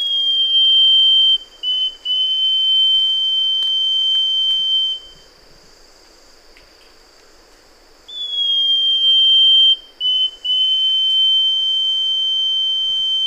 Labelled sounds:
Papuan Scrub Robin (Drymodes beccarii)
- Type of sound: song